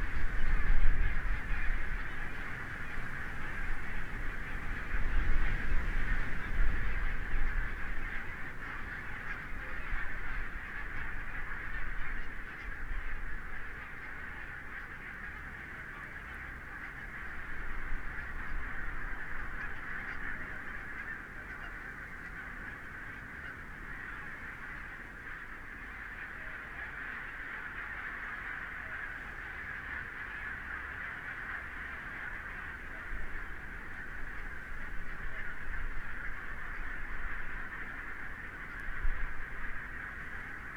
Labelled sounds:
Barnacle Goose (Branta leucopsis)